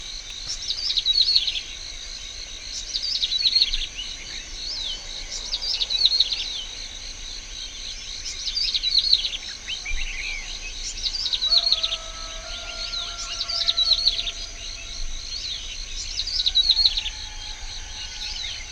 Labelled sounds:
Yellow-bellied Prinia (Prinia flaviventris)
- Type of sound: song
- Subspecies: sonitans
- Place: Nonggang Natural Reserve, Guangxi, China
- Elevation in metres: 240
- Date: 2017-05-06 08:00